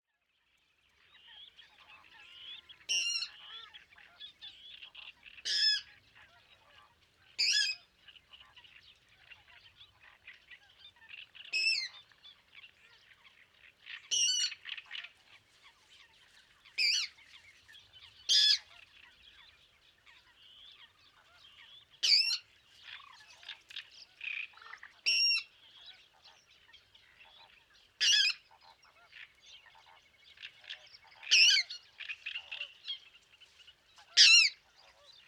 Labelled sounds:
Water Rail (Rallus aquaticus)
- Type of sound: call
- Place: Campo de San Juan (near Alcázar de San Juan), Ciudad Real, Castile-La Mancha, Spain
- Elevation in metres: 650
- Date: 2022-04-15 10:00